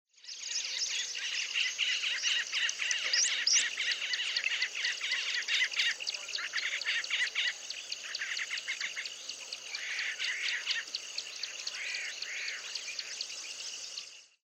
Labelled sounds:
Hartlaub's Babbler (Turdoides hartlaubii)
- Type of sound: song
- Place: Mkushi farm region, Central province, Zambia
- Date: 2017-12-15 07:00